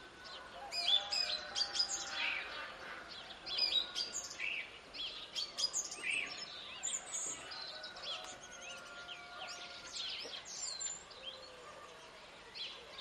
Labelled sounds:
Song Thrush (Turdus philomelos)
- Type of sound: song